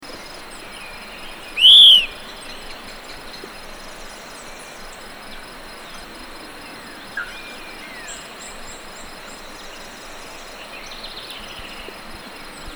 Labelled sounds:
Yellow-bellied Elaenia (Elaenia flavogaster)
- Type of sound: chamado
- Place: Trilha do Portal do Céu, Patrimonio da Penha-ES, Espírito Santo, Brazil
- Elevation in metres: 850
- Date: 2016-09-30 09:45
- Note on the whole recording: habitat:Mata Atlântica; recorder:Sony PCM-M10; microphone:Sennheiser ME-066; volume setting:5.; weather:Nublado